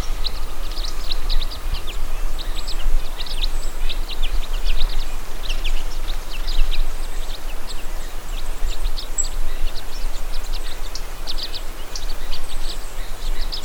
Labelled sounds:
Red Crossbill (Loxia curvirostra)
- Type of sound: flight call